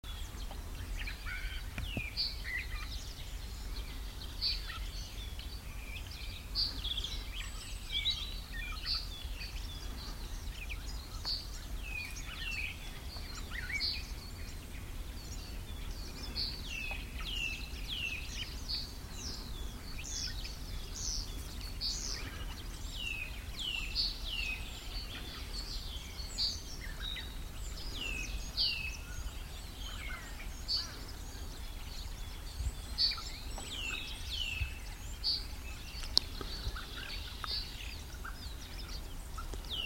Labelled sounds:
Eurasian Nuthatch (Sitta europaea)
- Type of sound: song
- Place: Mezőcsokonya, Kaposvári, Somogy County, Hungary
- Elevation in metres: 50
- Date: 2017-04-01 10:00
- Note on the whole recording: forest